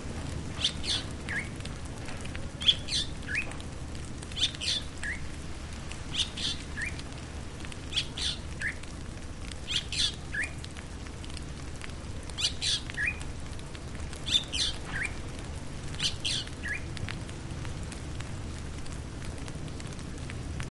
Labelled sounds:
San Cristobal Mockingbird (Mimus melanotis)
- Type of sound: song